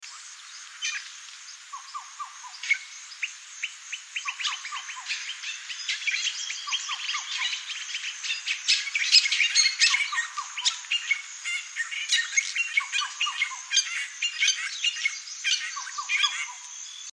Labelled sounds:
Crested Drongo (Dicrurus forficatus)
- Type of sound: call
- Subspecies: forficatus
- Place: Ranomafana National Park, Madagascar
- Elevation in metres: 1100
- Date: 2010-11-14 7:01